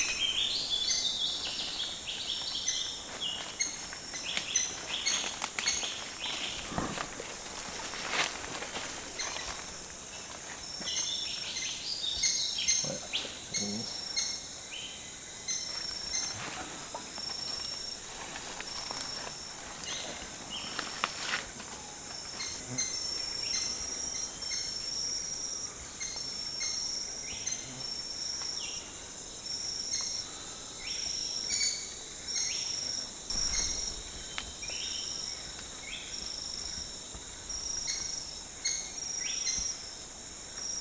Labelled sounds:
Maroon Woodpecker (Blythipicus rubiginosus)
- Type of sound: call
- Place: Sabah; Danum Valley Conservation Area, Malaysia
- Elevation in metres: 550
- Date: 2018-02-23 10:00